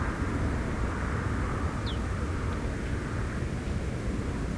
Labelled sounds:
Lapland Longspur (Calcarius lapponicus)
- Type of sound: call, flight call, nocturnal flight call
- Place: Valensole, Alpes-de-Haute-Provence, Provence-Alpes-Côte d'Azur, France
- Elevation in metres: 600
- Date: 2019-10-30 06:02